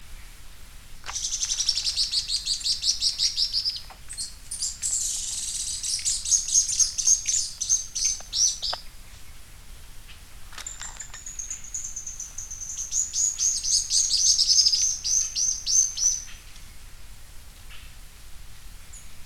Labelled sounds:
Sharp-billed Treehunter (Heliobletus contaminatus)
- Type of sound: call, song
- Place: Algulhas Negras road, Rio de Janeiro, Brazil
- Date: 2004-07-31 06:15
- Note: ID certainty 80%. Or is it Streaked Xenops ?? (Archiv. tape 328 side B track 1 seq. B)